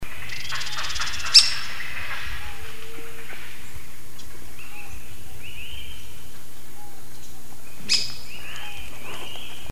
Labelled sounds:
Squirrel Cuckoo (Piaya cayana)
- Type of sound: call
- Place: Barranca El Choncho, Jalisco, Mexico
- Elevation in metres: 250
- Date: 2001-02-16 8:30
- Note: Natural calls from near crown of flowering tree in semi-evergreen tropical woodland